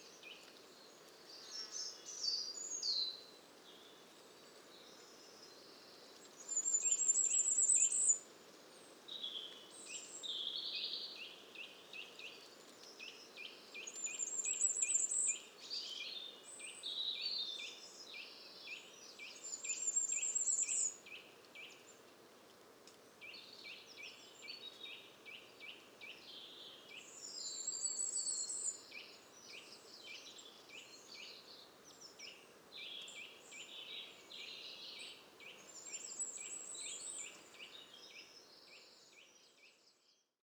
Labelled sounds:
Common Firecrest (Regulus ignicapilla)
- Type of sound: song